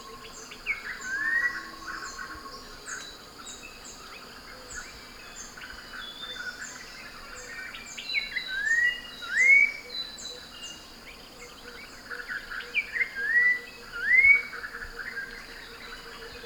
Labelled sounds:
Tanzanian Illadopsis (Illadopsis distans)
- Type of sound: song